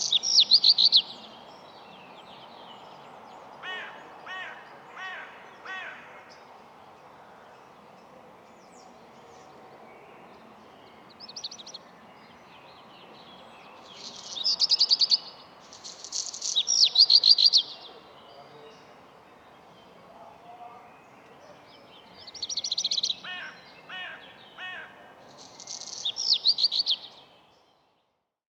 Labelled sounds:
Black Redstart (Phoenicurus ochruros)
- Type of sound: song